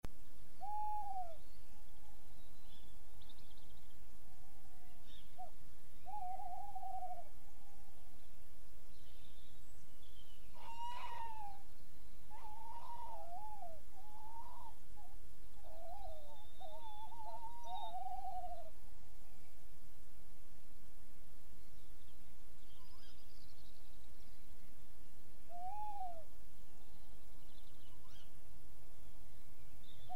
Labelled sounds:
Tawny Owl (Strix aluco)
- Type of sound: call
- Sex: female, male
- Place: Great Britain (near York), York, England, United Kingdom
- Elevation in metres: 20
- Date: 2019-03-23 05:00
- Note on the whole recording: Please use XC463979- a better edit filtered to reduce rumble and hiss. no time editing habitat wooded pasture dawn chorus